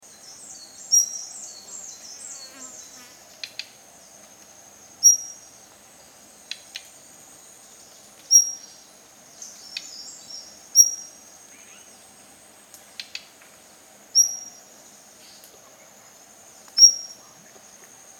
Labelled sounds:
Indian Blue Robin (Larvivora brunnea)
- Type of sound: call
- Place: North Goa, Goa, India
- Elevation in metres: 170
- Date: 2017-01-26 15:30